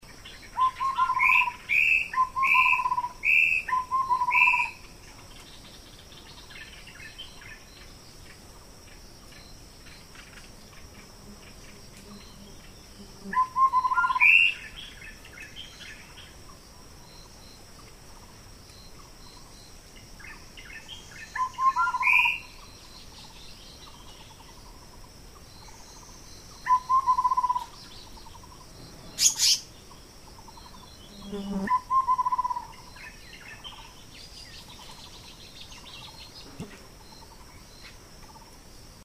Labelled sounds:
Taiwan Scimitar Babbler (Pomatorhinus musicus)
- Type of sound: song
- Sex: female, male
- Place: Qimei, Ruisui Township, Hualien County, Taiwan
- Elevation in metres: 130
- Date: 2012-03-30 09:30
- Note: Typical (but rather fast) male song "gogogogogo" with female response "go-gwae" forming a duet